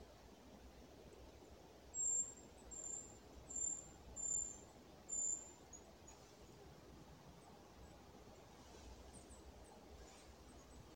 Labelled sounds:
Eurasian Treecreeper (Certhia familiaris)
- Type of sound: call
- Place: Kupina, Velika Kopanica, Općina Oprisavci, Brod-Posavina County, Croatia
- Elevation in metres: 90
- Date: 2022-02-04 12:30